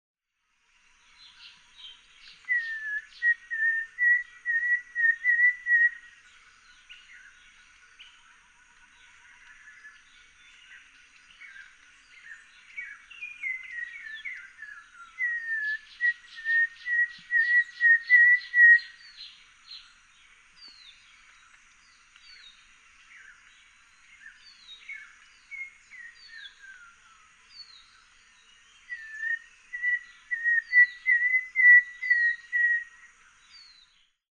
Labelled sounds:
Kemp's Longbill (Macrosphenus kempi)